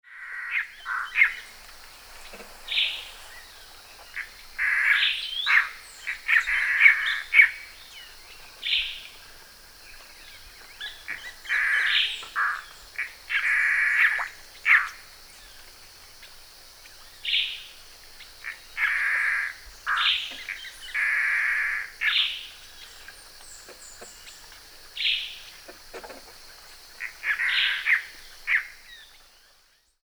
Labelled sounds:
Mato Grosso Antbird (Cercomacra melanaria)
- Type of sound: canto
- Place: Pousada Aguapé - Rio Aquidauana, Brazil
- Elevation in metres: 0
- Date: 2019-06-27 09:30
- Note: Macho e fêmea adulto